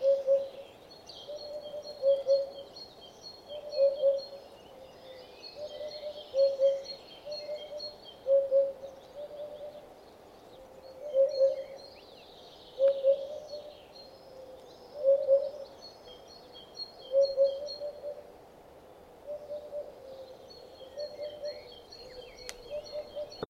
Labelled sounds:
Eurasian Hoopoe (Upupa epops)
- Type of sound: song